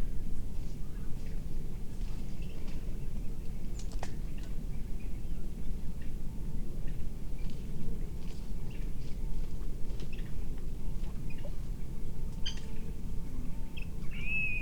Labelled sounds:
Water Rail (Rallus aquaticus)
- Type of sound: song